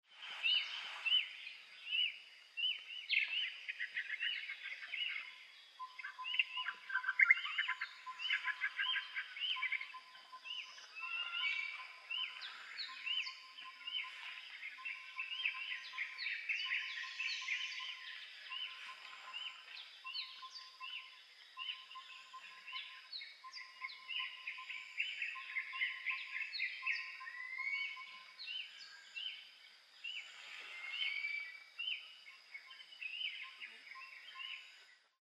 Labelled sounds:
Red-tailed Greenbul (Criniger calurus)
- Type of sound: call
- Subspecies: emini
- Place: The Neck, Bwindi NP, Kinkiizi, Kanungu, Western Region, Uganda
- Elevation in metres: 1500
- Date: 2015-02-28 16:02